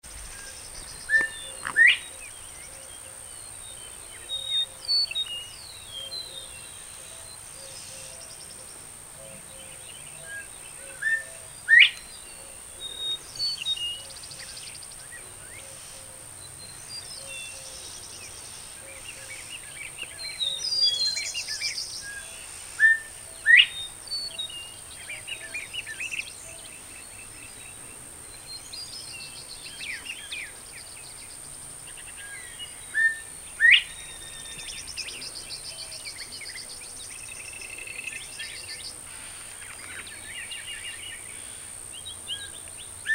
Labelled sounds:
Northern Bobwhite (Colinus virginianus)
- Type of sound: song
- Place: Kissimmee Prairie Preserve, Okeechobee, Florida, United States
- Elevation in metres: 20
- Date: 2013-04-13 09:00
- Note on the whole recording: In open farmland next to the preserve